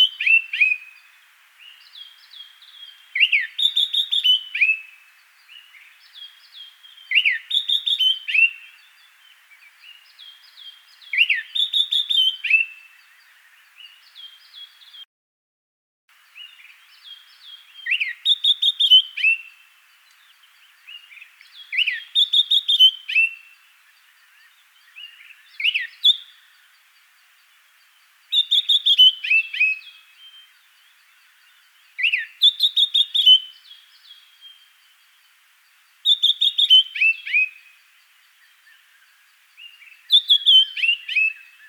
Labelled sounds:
White-browed Scrub Robin (Cercotrichas leucophrys)
- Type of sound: song